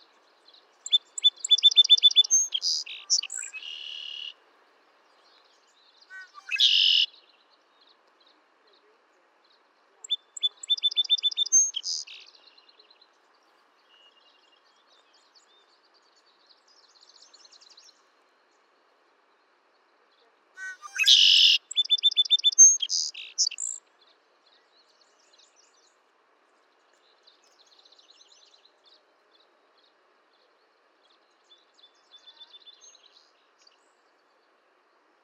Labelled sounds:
Red-winged Blackbird (Agelaius phoeniceus)